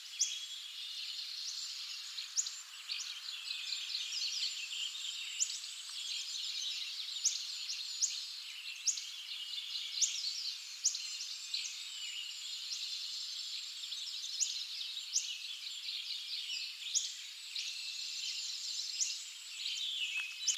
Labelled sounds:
Hammond's Flycatcher (Empidonax hammondii)
- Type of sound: dawn song